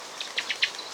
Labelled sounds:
Song Thrush (Turdus philomelos)
- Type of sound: "tiouk" while taking off, alarm call, flight call
- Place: Forêt Domaniale des Trois Pignons (near Arbonne-la-Forêt), Seine-et-Marne, Île-de-France, France
- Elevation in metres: 70
- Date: 2020-10-10 07:30